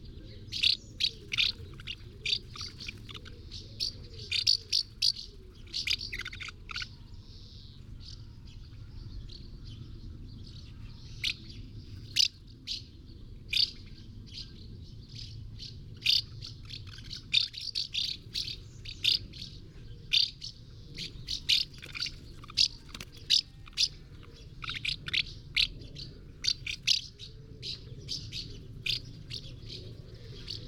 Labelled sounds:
Common House Martin (Delichon urbicum)